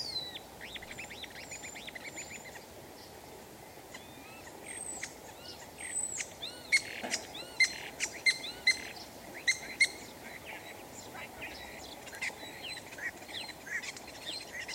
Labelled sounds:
Common Starling (Sturnus vulgaris)